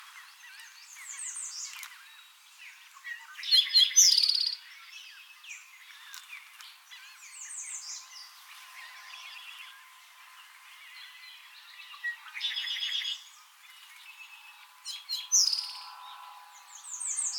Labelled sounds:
American Redstart (Setophaga ruticilla)
- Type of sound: song
- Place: Sandy Hook, Monmouth Co., NJ, United States
- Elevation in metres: 0
- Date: 2022-05-20 07:00